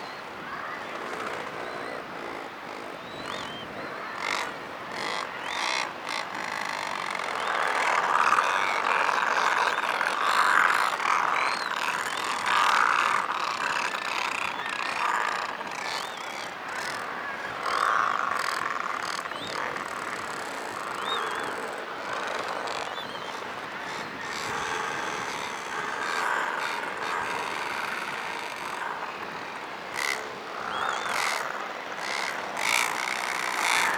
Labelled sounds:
Razorbill (Alca torda)